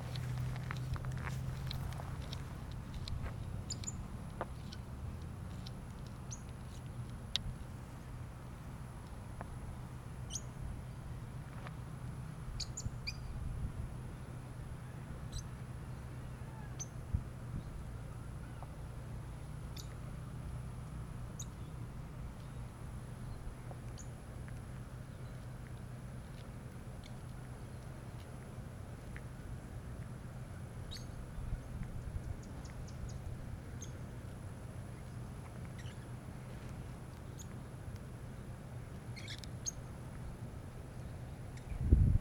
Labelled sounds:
Rosy-faced Lovebird (Agapornis roseicollis)
- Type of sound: call